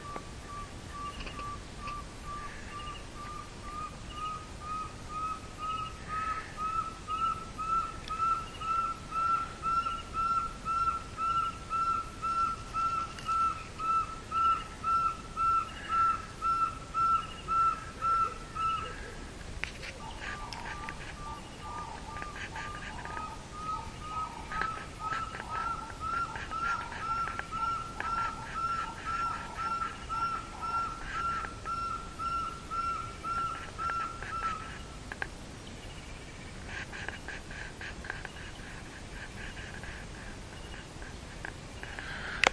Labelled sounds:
Pearl-spotted Owlet (Glaucidium perlatum)
- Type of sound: call
- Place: Welgevonden, Hoopstad, Free State, South Africa
- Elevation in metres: 1200
- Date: 2017-08-06 22:30